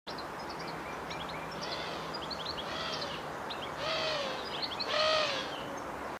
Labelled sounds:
Eurasian Collared Dove (Streptopelia decaocto)
- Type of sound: flight call
- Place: parque del alamillo, sevilla, andalucía, Spain
- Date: 2015-05-10
- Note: Un gran parque periurbano en el que la práctica totalidad de la vegetación es autóptona. También se aprovechó la corriente del río Guadalquivir para construir dos lagunas. Por su gran tamaño, diversidad vegetal y cercanía al cauce del río tiene una gran diversidad de especies